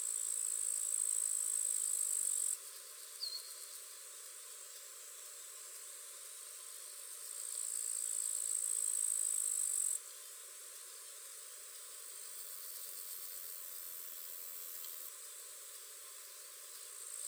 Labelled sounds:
Coal Tit (Periparus ater)
- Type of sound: call